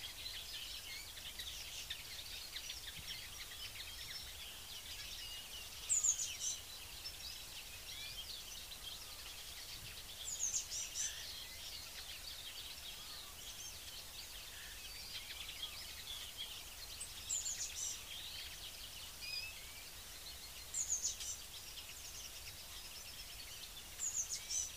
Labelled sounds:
Common Linnet (Linaria cannabina)